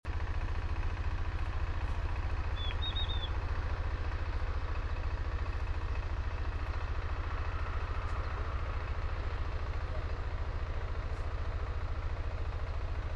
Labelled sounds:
Spectacled Fulvetta (Fulvetta ruficapilla)
- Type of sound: song
- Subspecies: ruficapilla
- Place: Aba Zangzuqiangzuzizhizhou, Sichuan Sheng, China
- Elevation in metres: 2300
- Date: 2016-05-28 15:30
- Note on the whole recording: Same bird/s as in XC322764. Much machinery and traffic noise in background